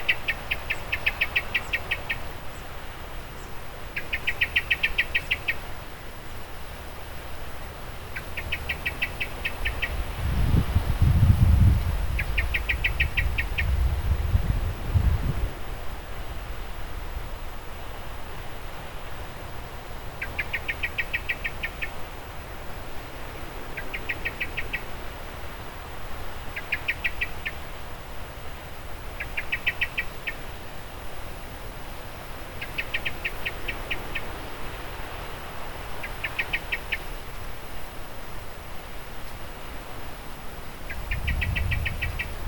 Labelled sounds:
Common Blackbird (Turdus merula)
- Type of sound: call